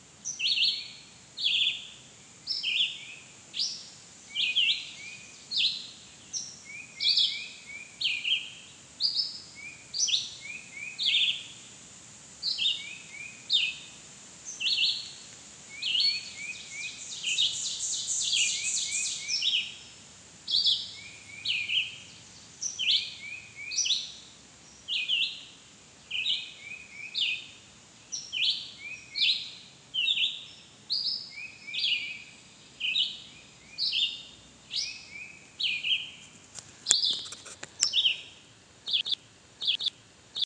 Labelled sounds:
Red-eyed Vireo (Vireo olivaceus)
- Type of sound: song